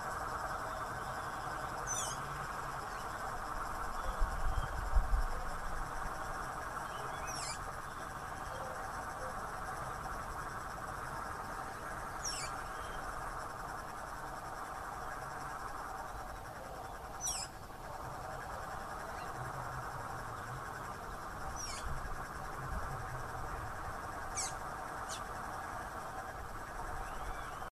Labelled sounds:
Greater Ani (Crotophaga major)